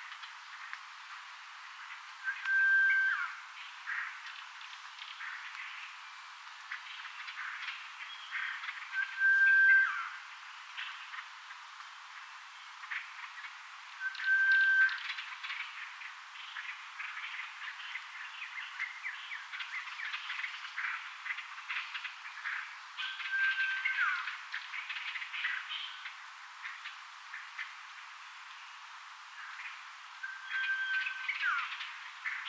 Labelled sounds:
Brown Illadopsis (Illadopsis fulvescens)
- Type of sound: song